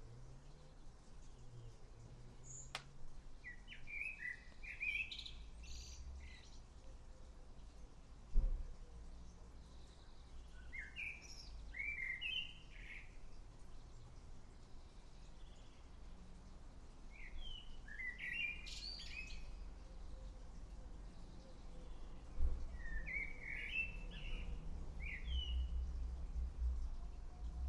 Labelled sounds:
Common Blackbird (Turdus merula)
- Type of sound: song